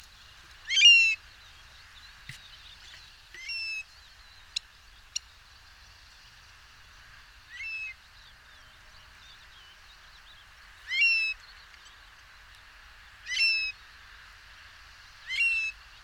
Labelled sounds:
Eurasian Stone-curlew (Burhinus oedicnemus)
- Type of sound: call, flight call
- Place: Kibbutz Ein Hamifratz Fish ponds, Israel
- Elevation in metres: 0
- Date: 2019-04-08 10:30